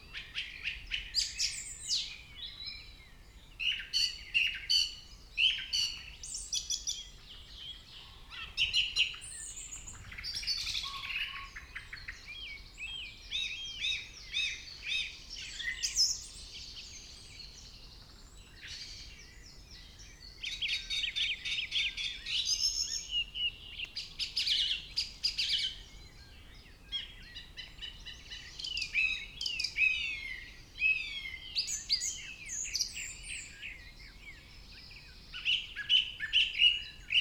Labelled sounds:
Song Thrush (Turdus philomelos)
- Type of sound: song